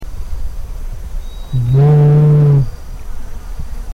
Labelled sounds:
Greater Rhea (Rhea americana)
- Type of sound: song
- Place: Leopoldo de Bulhões - Goiás, Brazil
- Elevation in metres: 930
- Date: 2009-08-15 16:10
- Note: Macho em fase de acasalamento. Quando a fêmea afasta da sua presença ele vocaliza abrindo as asas e ensaia uma dança circular com a fêmea